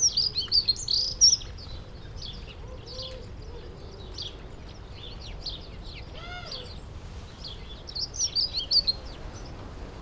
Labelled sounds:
Dunnock (Prunella modularis)
- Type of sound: song